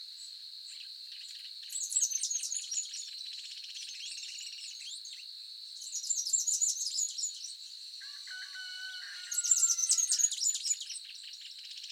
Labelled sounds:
Cinnamon-bellied Flowerpiercer (Diglossa baritula)
- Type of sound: song
- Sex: male
- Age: adult
- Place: Totontepec Villa de Morelos, Totontepec Villa de Morelos, Oaxaca, Mexico
- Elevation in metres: 1800
- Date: 2022-09-05 08:43